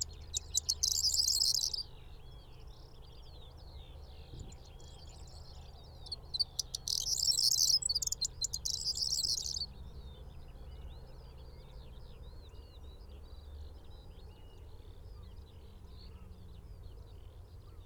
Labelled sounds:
Corn Bunting (Emberiza calandra)
- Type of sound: song